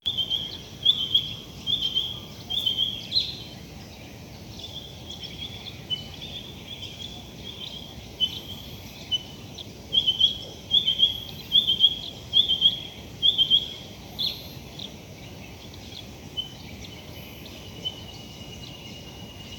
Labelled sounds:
White-throated Honeyeater (Melithreptus albogularis)
- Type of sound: dawn song
- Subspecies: albogularis
- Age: adult
- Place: Charles Darwin University, Darwin Municipality, Northern Territory, Australia
- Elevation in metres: 10
- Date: 2021-06-16 06:28